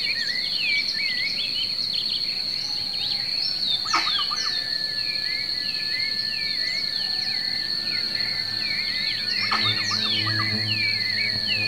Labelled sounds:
Yungas Guan (Penelope bridgesi)
- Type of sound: call